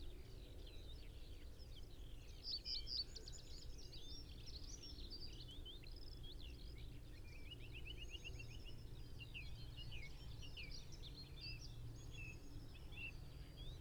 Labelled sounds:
Common Reed Bunting (Emberiza schoeniclus)
- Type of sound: song
- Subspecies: schoeniclus
- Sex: male
- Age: adult
- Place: Ryedale District (near Helperthorpe), North Yorkshire, England, United Kingdom
- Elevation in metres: 80
- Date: 2023-05-01 07:51